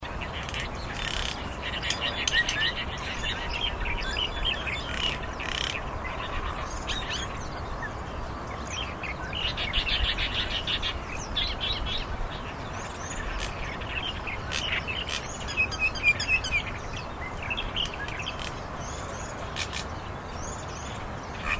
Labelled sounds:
Common Myna (Acridotheres tristis)
- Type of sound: call
- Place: Wanhua District (near Taipei), Taipei City, Taiwan
- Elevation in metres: 0
- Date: 2015-03-31 09:41
- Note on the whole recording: A relatively quiet series of vocalizations given by bird hiding in a densely covered tree